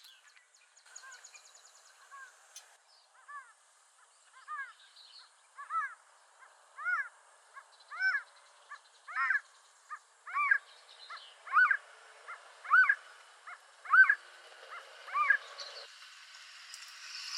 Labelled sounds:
Elegant Quail (Callipepla douglasii)
- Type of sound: call, song
- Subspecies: bensoni
- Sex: male
- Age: adult, uncertain
- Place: Moctezuma, Sonora, Mexico
- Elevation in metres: 600
- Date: 2019-07-30 12:48
- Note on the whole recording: many intervals shortened, much editing, and still a horrible mess next to a busy road and a pile of rocks near which we had parked, and where folks promptly arrived to load rocks into a pick-up, etc.; still, some interesting excited vocalizations (e.g., after 0:22, 0:58, and 3:08), as well as standard advertising calls; a number of different individuals in a small area; some full-sized juveniles present; birds seen vocalizing were 2 m up in small trees (perhaps heading toward another nesting in the rainy season)